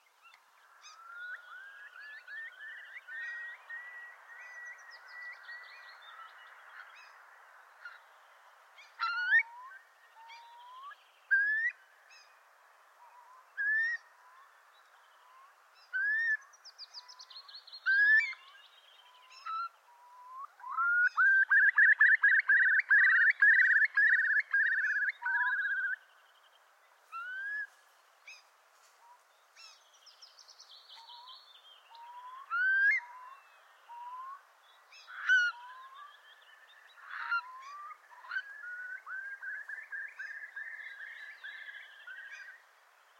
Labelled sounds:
Eurasian Curlew (Numenius arquata)
- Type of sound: call, song
- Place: Hamre stadion, Vannøya, Karlsøy, Troms, Norway
- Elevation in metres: 40
- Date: 2015-06-14 04:30
- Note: Zoom H6 Telinga stereo PIP